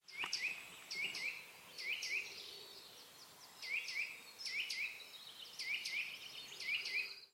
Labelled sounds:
Eurasian Nuthatch (Sitta europaea)
- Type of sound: call
- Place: Plan-d'Aups-Sainte-Baume, Var, Provence-Alpes-Côte d'Azur, France
- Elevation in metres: 700
- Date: 2015-04-18 09:30